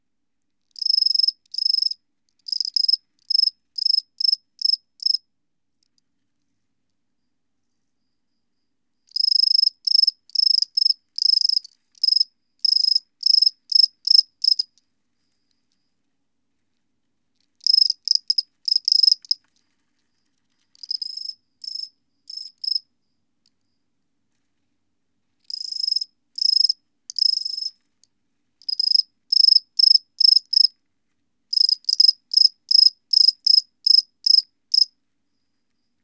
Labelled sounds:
Two-spotted Cricket (Gryllus bimaculatus)
- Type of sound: calling song, rivalry song
- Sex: male
- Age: adult
- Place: from pet shop, Netherlands
- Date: 1992-08-12
- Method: studio recording
- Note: 2 mannetjes